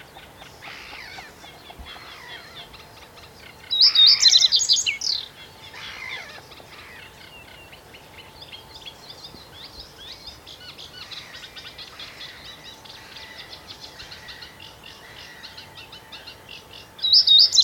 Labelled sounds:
Common Reed Bunting (Emberiza schoeniclus)
- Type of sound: call